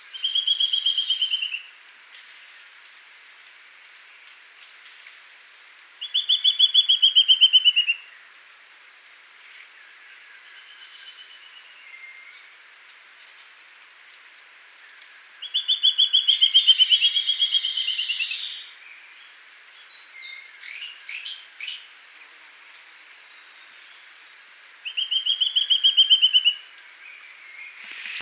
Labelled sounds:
Rufous-backed Antvireo (Dysithamnus xanthopterus)
- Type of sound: song in duet